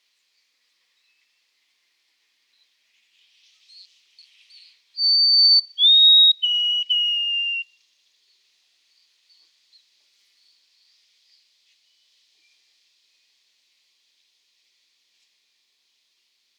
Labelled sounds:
White-throated Sparrow (Zonotrichia albicollis)
- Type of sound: song